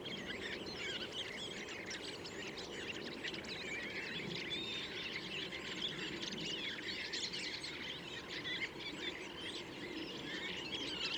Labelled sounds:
Redwing (Turdus iliacus)